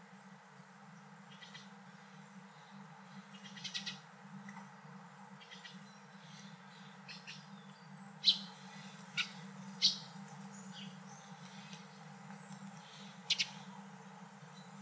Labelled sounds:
Eurasian Tree Sparrow (Passer montanus)